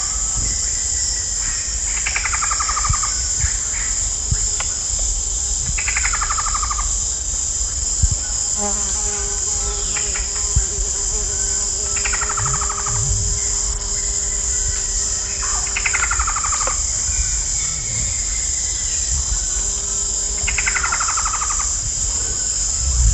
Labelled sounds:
Manu Antbird (Cercomacra manu)
- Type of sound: call